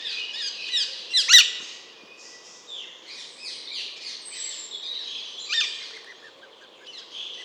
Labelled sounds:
Alexandrine Parakeet (Psittacula eupatria)
- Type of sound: call, simple calls
- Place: Antony, Hauts-de-Seine, Île-de-France, France
- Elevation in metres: 60
- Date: 2021-03-14 07:30